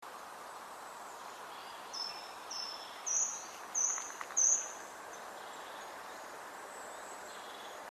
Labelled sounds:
Short-toed Treecreeper (Certhia brachydactyla)
- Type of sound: song
- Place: Heiligenberg (Heidelberg), Karlsruhe, Baden-Württemberg, Germany
- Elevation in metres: 440
- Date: 2019-07-08 05:16